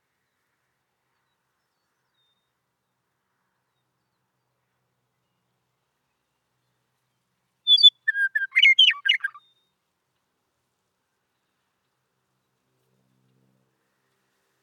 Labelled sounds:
Western Meadowlark (Sturnella neglecta)
- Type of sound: song